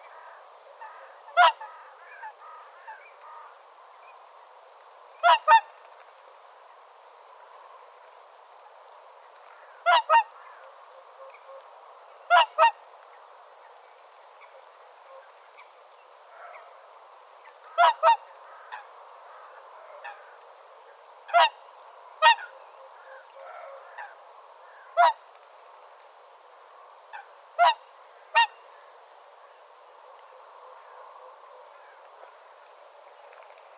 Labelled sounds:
Whooper Swan (Cygnus cygnus)
- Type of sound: call